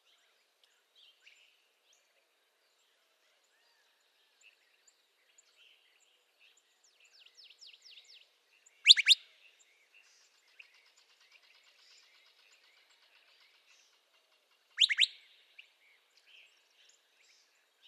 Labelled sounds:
Curve-billed Thrasher (Toxostoma curvirostre)
- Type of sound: call